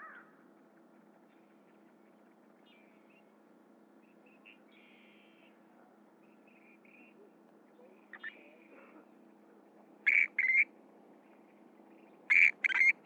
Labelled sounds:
Western Grebe (Aechmophorus occidentalis)